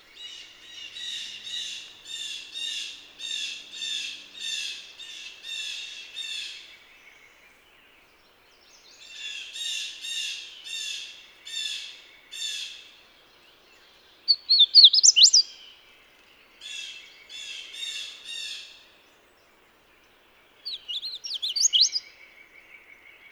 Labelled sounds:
Hooded Warbler (Setophaga citrina)
- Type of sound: song